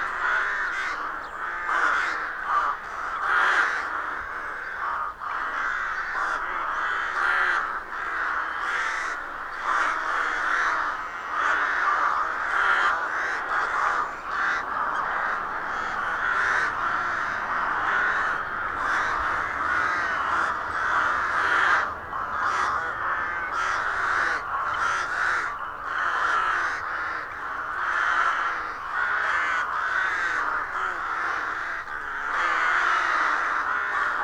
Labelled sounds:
Rook (Corvus frugilegus)
- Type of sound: call